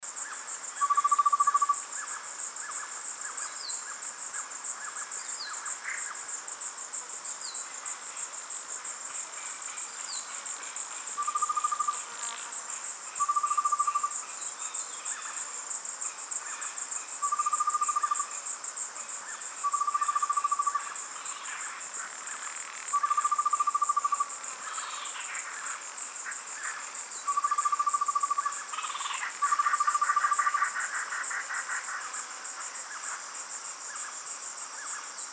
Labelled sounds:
Yellow-rumped Tinkerbird (Pogoniulus bilineatus)
- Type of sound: song
- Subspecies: fischeri
- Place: Arabuko-Sokoke Forest, Kenya
- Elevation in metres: 60
- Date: 2018-12-03 08:52
- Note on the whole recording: This taxon sounds different to others, and is presumably a cryptic species